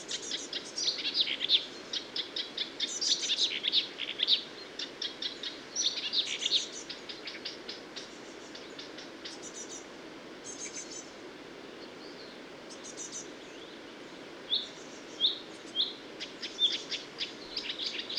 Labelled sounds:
Blyth's Reed Warbler (Acrocephalus dumetorum)
- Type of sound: song